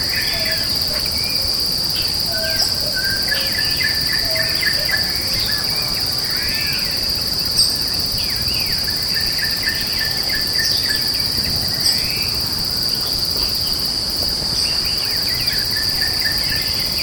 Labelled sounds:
Blue-grey Saltator (Saltator coerulescens)